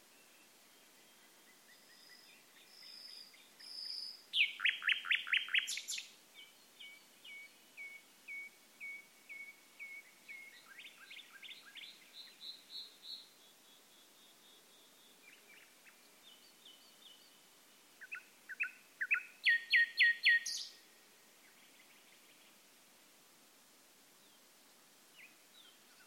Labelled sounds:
Common Nightingale (Luscinia megarhynchos)
- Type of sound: song